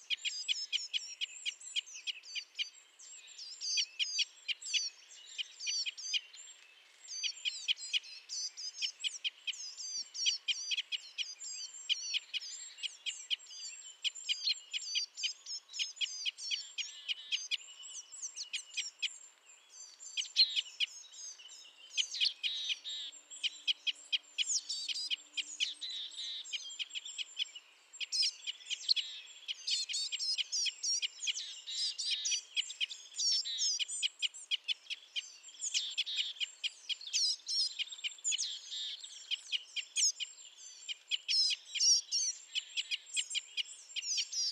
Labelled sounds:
Red Crossbill (Loxia curvirostra)